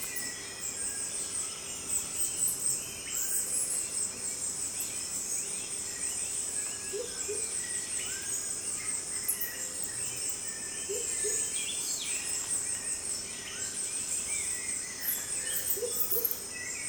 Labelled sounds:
Lesson's Motmot (Momotus lessonii)
- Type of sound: song
- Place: Esquinas Lodge, Costa Rica
- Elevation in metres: 110
- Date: 2017-02-21 06:00